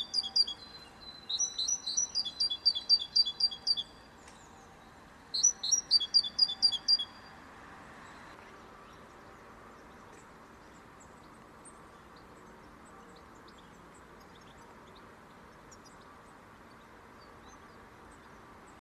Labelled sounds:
Great Tit (Parus major)
- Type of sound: song